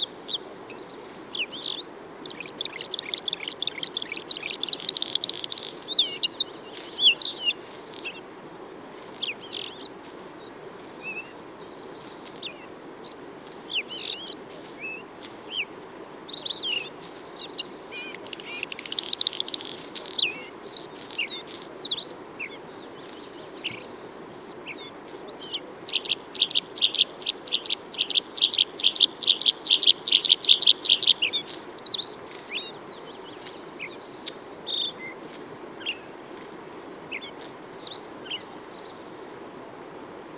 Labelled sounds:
Bluethroat (Luscinia svecica)
- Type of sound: song